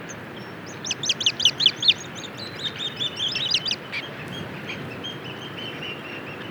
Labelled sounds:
Sanderling (Calidris alba)
- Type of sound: call
- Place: Boulmer, Northumberland, England, United Kingdom
- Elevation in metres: 0
- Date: 2022-02-09 11:00
- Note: piping call given in aggressive encounter between feeding birds in hunched posture and lunging forwards; HPF 500Hz for loud waves